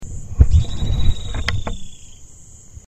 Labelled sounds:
Southern Beardless Tyrannulet (Camptostoma obsoletum)
- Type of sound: call, song
- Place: Colombia, Tolima, Ibagué, ambala, Reserva
- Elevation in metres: 1300
- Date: 2017-05-13 11:35